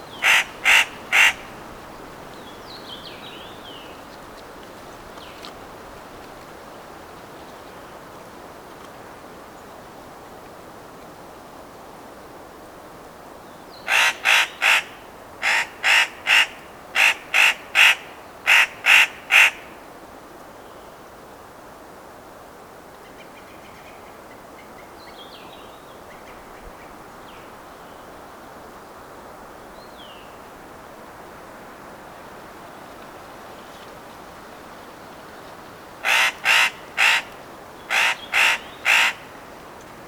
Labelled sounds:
Spotted Nutcracker (Nucifraga caryocatactes)